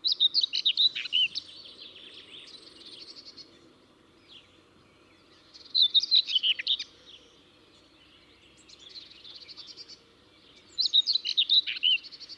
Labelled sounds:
Common Whitethroat (Curruca communis)
- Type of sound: song